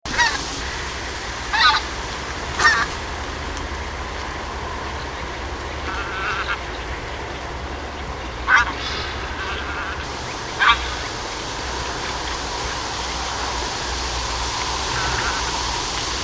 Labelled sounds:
Taiga Bean Goose (Anser fabalis)
- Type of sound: flight call
- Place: Pumphusberget, Ågesta, Sweden
- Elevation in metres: 20
- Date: 2019-10-16 08:53